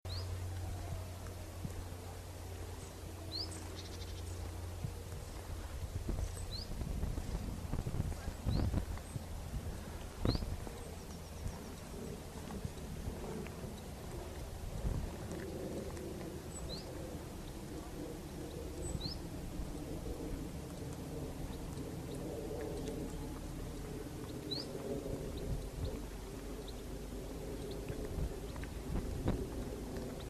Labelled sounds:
Common Chiffchaff (Phylloscopus collybita)
- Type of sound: call
- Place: Handschuhsheimer Feld, (near Heidelberg), Baden-Württemberg, Germany
- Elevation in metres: 110
- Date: 2019-02-24 10:34